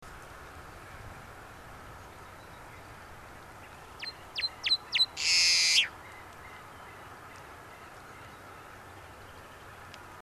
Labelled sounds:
Long-tailed Meadowlark (Leistes loyca)
- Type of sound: song
- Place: Saavedra, Cautín Province, Araucania, Chile
- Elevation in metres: 0
- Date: 2012-07-15 11:00